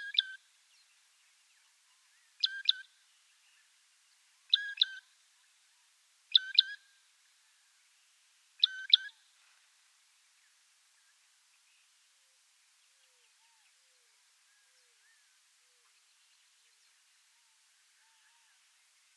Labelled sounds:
Loggerhead Shrike (Lanius ludovicianus)
- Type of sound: song